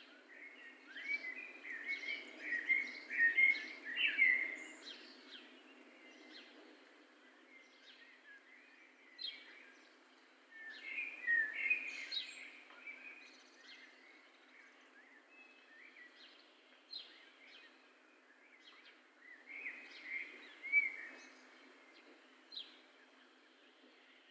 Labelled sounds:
Common Blackbird (Turdus merula)